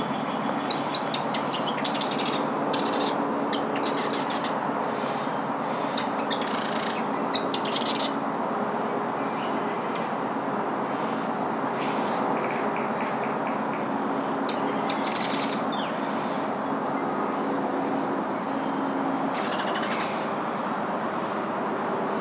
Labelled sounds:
Marsh Wren (Cistothorus palustris)
- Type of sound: song
- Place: Marymoor Park, King County, Washington, United States
- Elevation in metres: 10
- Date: 2015-02-13 11:15
- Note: In marsh/flooded willows, near edge of lake. High Pass filter ran and amplified